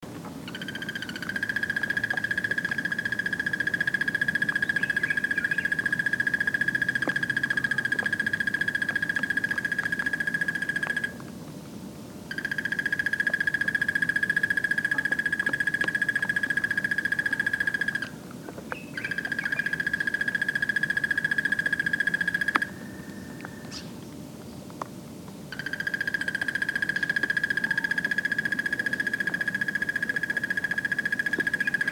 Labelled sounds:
Crested Barbet (Trachyphonus vaillantii)
- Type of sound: song
- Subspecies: vaillantii
- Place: Benfontijn Gamereserve, Lejweleputswa, Free State, South Africa
- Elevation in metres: 1200
- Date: 2013-01-10